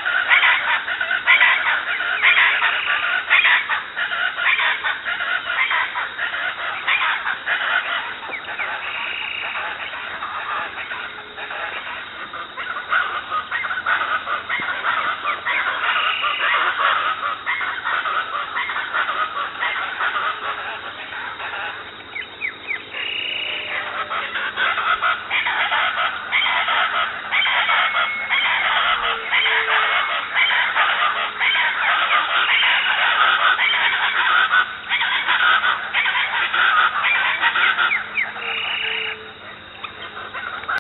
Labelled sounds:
Chaco Chachalaca (Ortalis canicollis)
- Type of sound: song